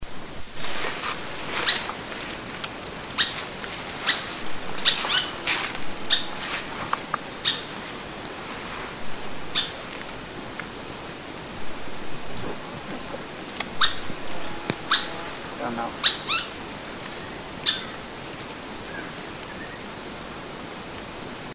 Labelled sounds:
White-eyed Foliage-gleaner (Automolus leucophthalmus)
- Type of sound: call
- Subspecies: sulphurascens
- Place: Sendero Malvinas Argentinas, Seccional Uruzú, Parque Provincial Uruguaí, Andresito, Misiones, Argentina
- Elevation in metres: 260
- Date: 2008-04-18